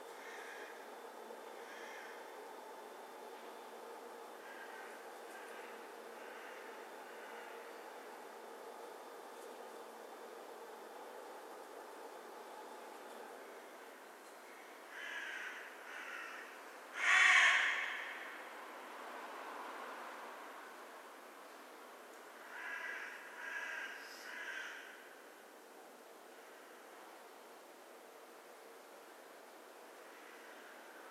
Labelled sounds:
Hooded Crow (Corvus cornix)